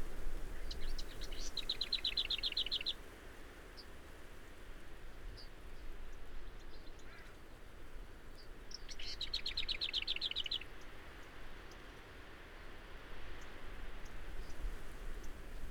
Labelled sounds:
Lesser Whitethroat (Curruca curruca)
- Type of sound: song